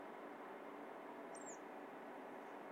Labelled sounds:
Red-throated Pipit (Anthus cervinus)
- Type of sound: call, flight call
- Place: Kortrijk, West-Vlaanderen, Vlaanderen, Belgium
- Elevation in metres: 50
- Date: 2022-10-11 09:30